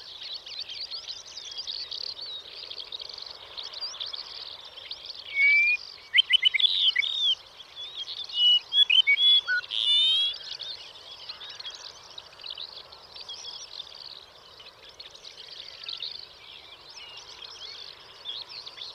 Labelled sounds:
Dupont's Lark (Chersophilus duponti)
- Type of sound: song